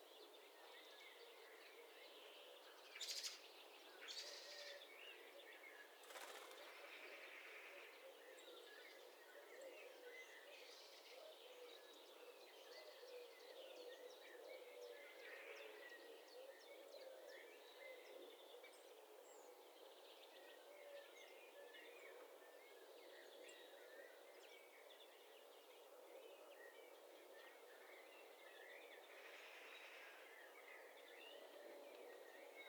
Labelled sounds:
Common Blackbird (Turdus merula)